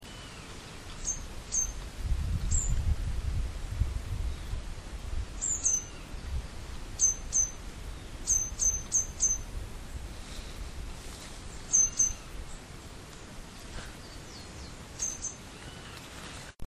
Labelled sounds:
White-rimmed Warbler (Myiothlypis leucoblephara)
- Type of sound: call
- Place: PARNA da Lagoa do Peixe, Tavares, Rio Grande do Sul, Brazil
- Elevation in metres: 0
- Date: 2011-09-22 10:30
- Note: In wet forest near the Lagoa do Peixe